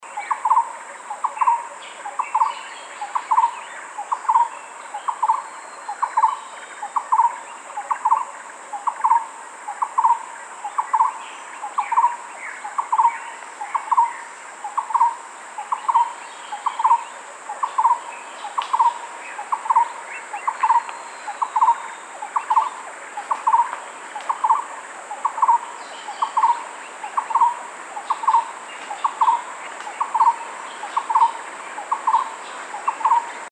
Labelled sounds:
Black-browed Barbet (Psilopogon oorti)
- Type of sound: song
- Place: Base of Old road to Fraser's Hill. The Gap, Pahang, Malaysia
- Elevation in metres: 1000
- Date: 2019-02-28 09:01